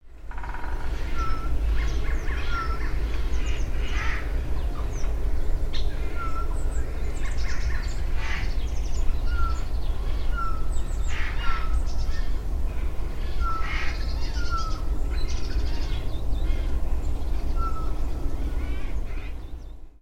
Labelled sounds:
Eurasian Jay (Garrulus glandarius)
- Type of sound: imitation
- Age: adult
- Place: Dresden, Sachsen, Germany
- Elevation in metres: 260
- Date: 2023-02-28 09:27
- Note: Probably a Jay that imitates a Eurasian Pygmy Owl. Eurasian Pygmy Owl had been recorded and heard at that location and that time of the year quite often, so it is suspected that this is an imitation of that species